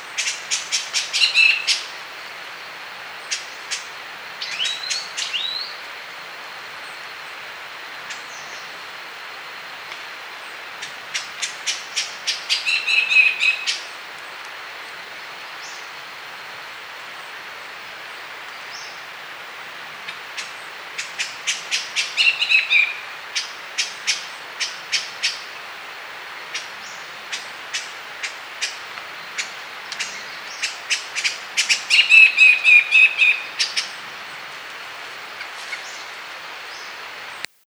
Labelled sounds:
Red-crowned Ant Tanager (Habia rubica)
- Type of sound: two different calls